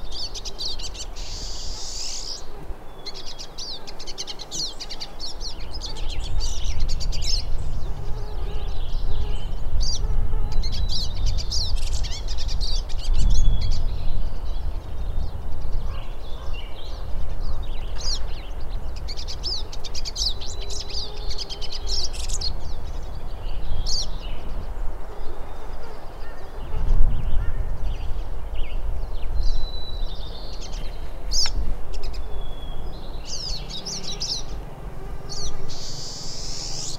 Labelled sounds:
Pine Siskin (Spinus pinus)
- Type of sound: song